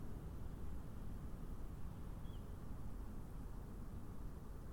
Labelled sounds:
Little Ringed Plover (Charadrius dubius)
- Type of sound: call, flight call, nocturnal flight call
- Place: Filey, North Yorkshire, England, United Kingdom
- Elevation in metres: 40
- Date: 2021-04-27 01:34